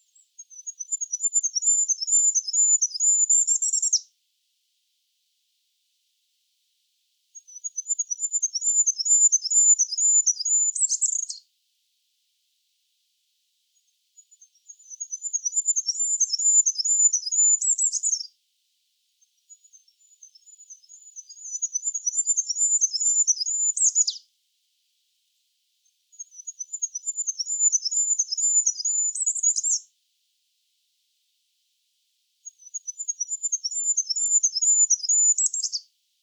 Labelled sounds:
Goldcrest (Regulus regulus)
- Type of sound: song